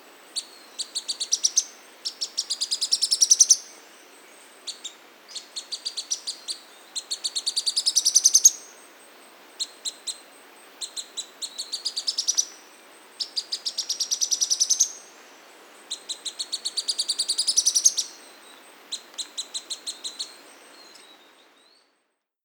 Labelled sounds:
Plain Xenops (Xenops minutus)
- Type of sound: call, song
- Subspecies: ridgwayi
- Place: Achiote, Colón, Panama
- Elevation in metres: 10
- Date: 2019-02-13 10:30